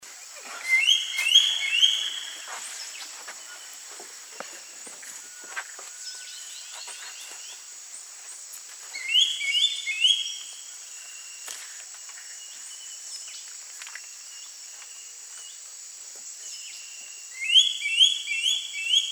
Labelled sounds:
Grey-bellied Hawk (Accipiter poliogaster)
- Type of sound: call
- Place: ACTS, Loreto, Peru
- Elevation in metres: 110
- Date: 2013-12-28 09:00
- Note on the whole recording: Response to playback (of XC121768) from a bird (female?) that started on a perch on a bare snag several hundred meters away from the canopy platform, but flew into the platform tree, vocalized, then spooked because of our presence, and backed off to a tree about 50m away, returning to our tree at 1:43, then flying out. Perched >20m up. Appeared to have a full crop